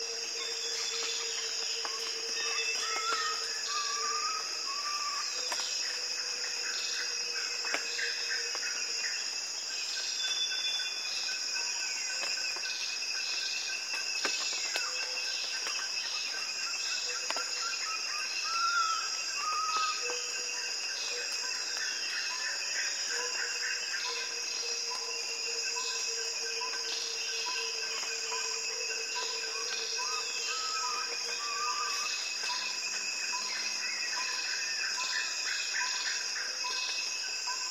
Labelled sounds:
Green-tailed Bristlebill (Bleda eximius)
- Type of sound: song
- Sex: male
- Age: adult
- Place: Parc National de la forêt de Taï (Camp Mangabey area), Ivory Coast
- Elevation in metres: 200
- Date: 2023-10-31 07:30
- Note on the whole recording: Under ending rain, in primary forest